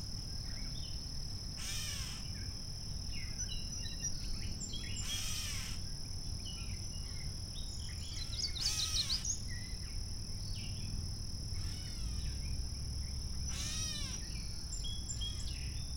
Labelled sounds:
Grey Catbird (Dumetella carolinensis)